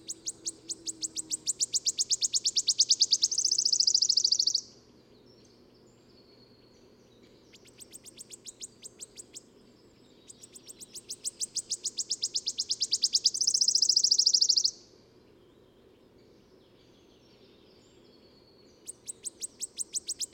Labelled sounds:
Wood Warbler (Phylloscopus sibilatrix)
- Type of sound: song